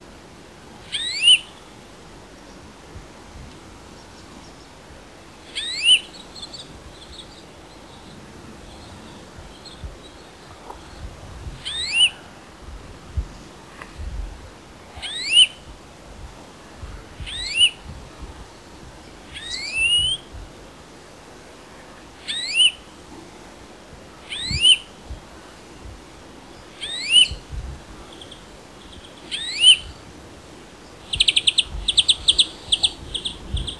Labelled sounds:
European Greenfinch (Chloris chloris)
- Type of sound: call
- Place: Longsdorf, Luxembourg
- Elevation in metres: 300
- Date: 2004-07-30 13:00